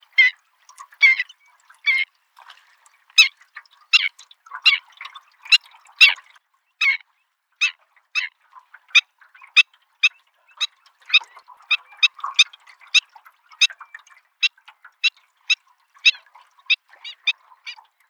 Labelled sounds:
Black-winged Stilt (Himantopus himantopus)
- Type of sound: alarm call
- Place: Diaccia Botrona marsh, Castiglione della Pescaia, Italy
- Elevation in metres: 0
- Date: 2013-06-19 07:00